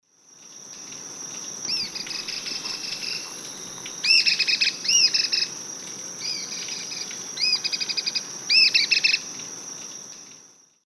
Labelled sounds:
Cliff Flycatcher (Hirundinea ferruginea)
- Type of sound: song
- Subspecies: sclateri
- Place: Napo: km 11.6 Narupa-Loreto road, Ecuador
- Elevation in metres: 1350
- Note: Moore et al. 2013: Bird Sounds of Ecuador DVD 2 birds in flight and after landing